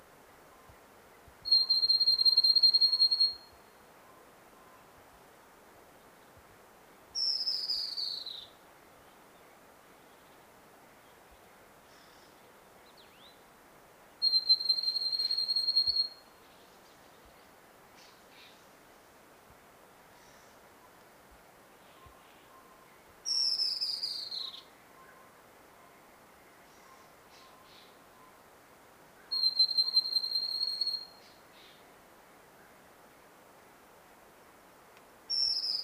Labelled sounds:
Grey-throated Babbler (Stachyris nigriceps)
- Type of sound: song
- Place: Phú Lộc, Thừa Thiên Huế, Vietnam
- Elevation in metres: 1300
- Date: 2023-02-23 08:00